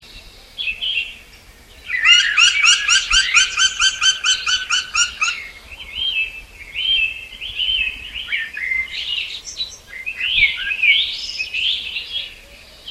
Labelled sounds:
Black Woodpecker (Dryocopus martius)
- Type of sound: song
- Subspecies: martius
- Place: Borovata gora, Strelcha, Pazardzhik Province, Bulgaria
- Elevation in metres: 480
- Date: 2015-05-23 18:00